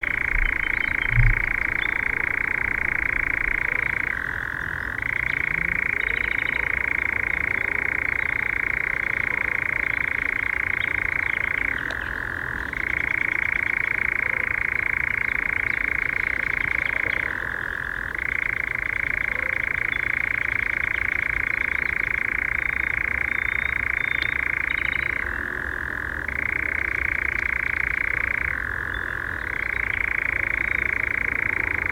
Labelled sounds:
European Nightjar (Caprimulgus europaeus)
- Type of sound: churring, nocturnal flight call, song
- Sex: male
- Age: adult
- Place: Great Britain (near Martlesham), Suffolk, England, United Kingdom
- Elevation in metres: 30
- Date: 2021-06-09 21:52
- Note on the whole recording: Habitat: Heathland, Heather, Gorse, Silver Birch, Budlea. Recorded using RODE Videomic Pro+ as MP4 then extracted to MP3. Churring is to about 0:40, then the typical call can be heard at the end of a churr There is a click-click-clicking noise from about 0:49 seconds which is also the nightjar as it flies. Distant nightingale is harder to pick up but can be heard briefly at about 0:23 and 0:36